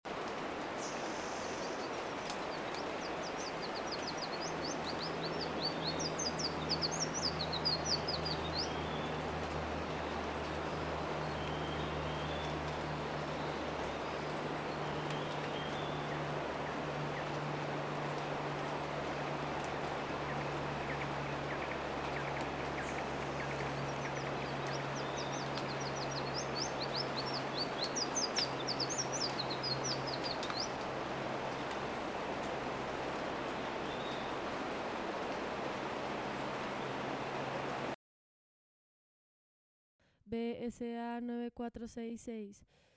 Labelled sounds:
Golden-fronted Whitestart (Myioborus ornatus)